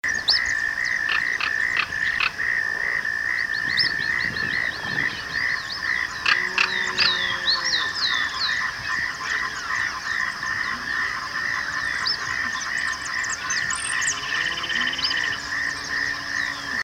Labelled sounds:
Scarlet Flycatcher (Pyrocephalus rubinus)
- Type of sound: call
- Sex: male
- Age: adult
- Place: Barra do Quaraí, Rio Grande do Sul, Brazil
- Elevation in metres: 50
- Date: 2019-11-25 07:00